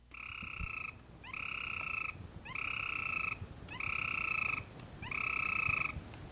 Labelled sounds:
Pale-bellied Tapaculo (Scytalopus griseicollis)
- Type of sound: trills
- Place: Paramo el Judio, Apure, Venezuela
- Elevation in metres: 2730
- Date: 1985-12-31